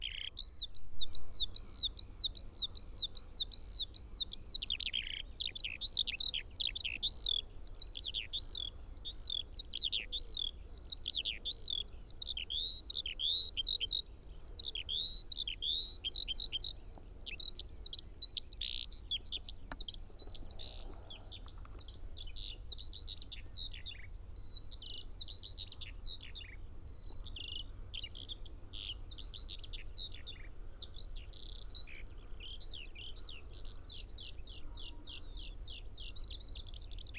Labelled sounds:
Eurasian Skylark (Alauda arvensis)
- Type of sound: song
- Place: Ryedale District (near Helperthorpe), North Yorkshire, England, United Kingdom
- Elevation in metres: 90
- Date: 2017-07-11 07:07